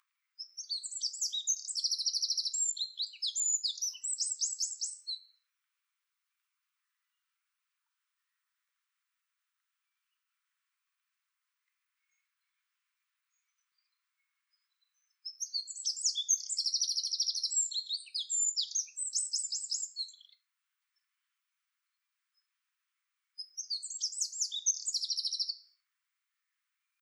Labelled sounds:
Eurasian Wren (Troglodytes troglodytes)
- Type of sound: song
- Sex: male
- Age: adult
- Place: Oder-Spree (near Spreenhagen), Brandenburg, Germany
- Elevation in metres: 40
- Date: 2024-02-25 06:30